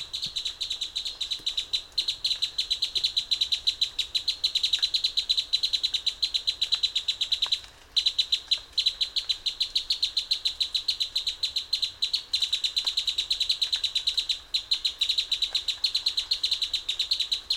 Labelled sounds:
Curve-winged Sabrewing (Pampa curvipennis)
- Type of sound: alarm call